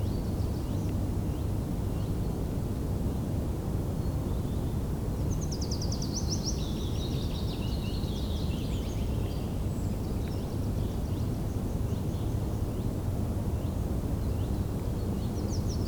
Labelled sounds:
Tree Pipit (Anthus trivialis)
- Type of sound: song